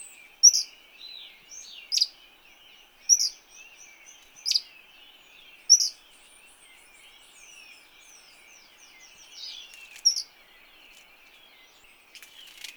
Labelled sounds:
Rufous-breasted Chat-Tyrant (Ochthoeca rufipectoralis)
- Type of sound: dawn song